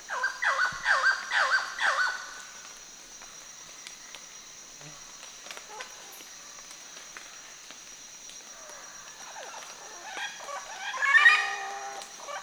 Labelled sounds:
Red-browed Amazon (Amazona rhodocorytha)
- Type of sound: canto